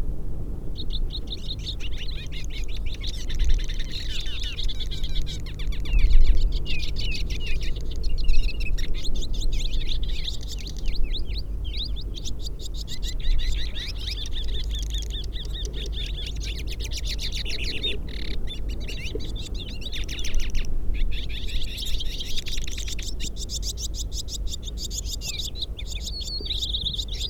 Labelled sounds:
Ethiopian Swallow (Hirundo aethiopica)